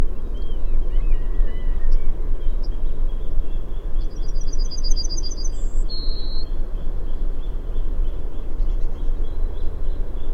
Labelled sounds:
Yellowhammer (Emberiza citrinella)
- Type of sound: song
- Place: Landsort, Sweden
- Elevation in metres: 15
- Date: 2012-05-06
- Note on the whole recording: Singing bird ar breeding site